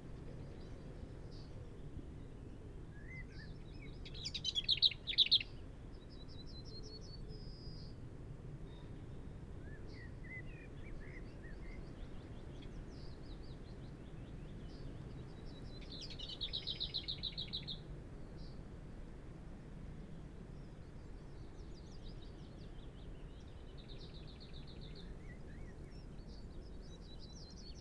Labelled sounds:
Lesser Whitethroat (Curruca curruca)
- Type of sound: song